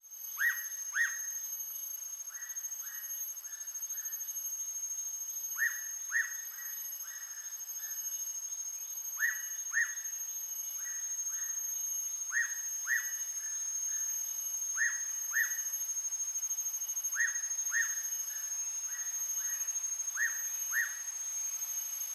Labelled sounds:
Hooded Pitta (Pitta sordida)
- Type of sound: song
- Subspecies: cucullata
- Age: adult
- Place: San Khala Kiri national park, Thailand
- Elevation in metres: 100
- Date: 2023-05-21 11:30